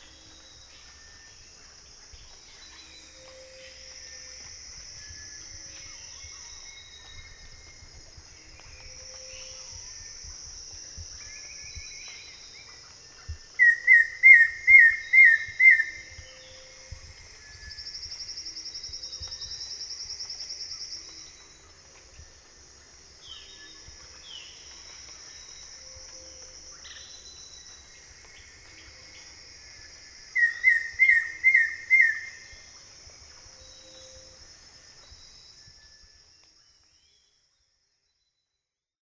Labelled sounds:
White-shouldered Antbird (Percnostola melanoceps)
- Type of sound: song